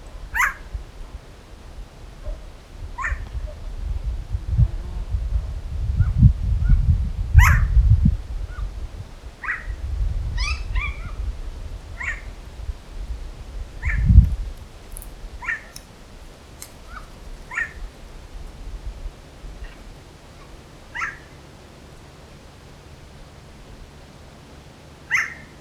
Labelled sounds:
Noisy Friarbird (Philemon corniculatus)
- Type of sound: call
- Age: juvenile
- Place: Burra, Queanbeyan–Palerang Regional Council, New South Wales, Australia
- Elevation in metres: 750
- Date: 2023-01-26 16:30
- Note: 3 juvenile Noisy Friarbirds together calling. The parents were farther down the hill and non-vocal. 28 Celsius and a bit windy. Full sun